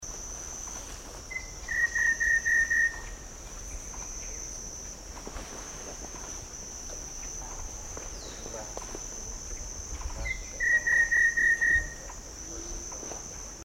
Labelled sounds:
White-rumped Robin (Peneothello bimaculata)
- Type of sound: song
- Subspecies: bimaculata
- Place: lower trail above powerstation, Tabubil, Western Province, Papua New Guinea
- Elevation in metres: 550
- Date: 1996-08-09
- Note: Reference: NG2: 1:26:40-1:27:20